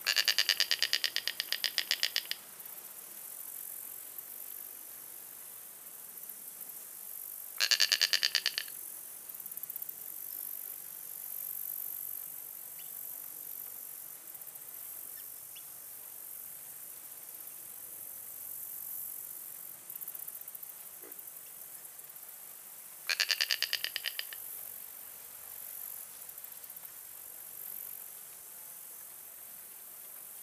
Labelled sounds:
Snail Kite (Rostrhamus sociabilis)